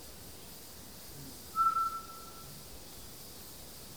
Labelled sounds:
Grey Tinamou (Tinamus tao)
- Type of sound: call
- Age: adult
- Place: Sinop, Cascalheiras - Mato Grosso, Brazil
- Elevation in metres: 340
- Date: 2022-09-22 11:09
- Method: in the hand